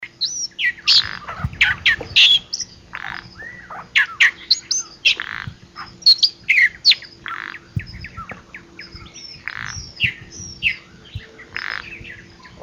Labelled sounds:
Croaking Ground Dove (Columbina cruziana)
- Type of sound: call
- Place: Refugio de Vida Silvestre Laquipampa, Peru
- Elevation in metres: 300
- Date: 2008-07-12 8:00